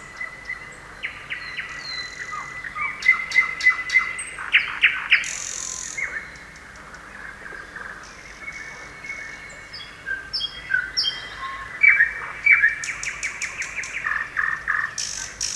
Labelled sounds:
Thrush Nightingale (Luscinia luscinia)
- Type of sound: song